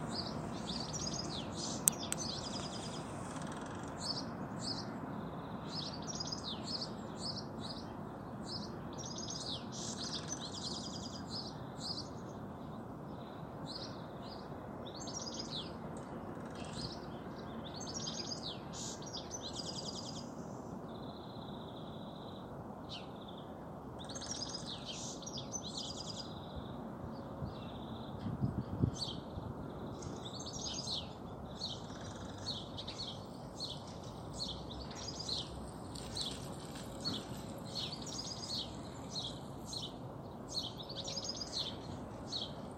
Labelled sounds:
Great Spotted Woodpecker (Dendrocopos major)
- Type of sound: drumming